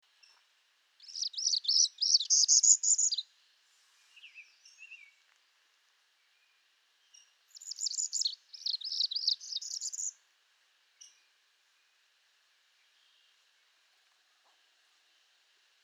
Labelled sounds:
Northern Parula (Setophaga americana)
- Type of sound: song
- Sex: male
- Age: adult
- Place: Tuttle Marsh NWA, Iosco County, Michigan, United States
- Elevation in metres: 190
- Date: 2023-05-18 16:41
- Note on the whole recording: singing while foraging in a swamp forest, 8 m up, a variety of songs, some very quiet; category 2 songs (Pieplow)